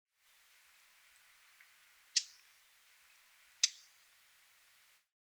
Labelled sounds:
Blyth's Reed Warbler (Acrocephalus dumetorum)
- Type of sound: call
- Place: De Cocksdorp, Texel, North Holland, Netherlands
- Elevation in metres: 0
- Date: 2013-10-15 07:45
- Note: Vagrant calling in the first light. Seen foraging in the top of the bush